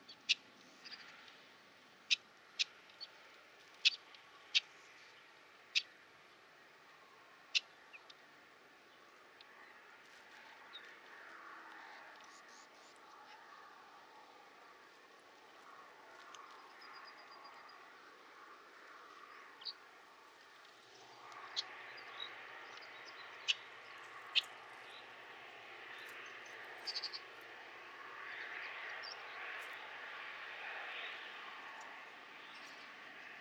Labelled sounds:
Booted Warbler (Iduna caligata)
- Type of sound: call
- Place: Kandiküla, Tartu City, Tartu maakond, Estonia
- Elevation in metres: 60
- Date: 2020-07-06 20:00